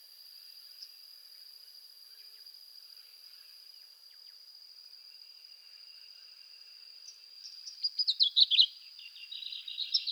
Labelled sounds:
Two-banded Warbler (Myiothlypis bivittata)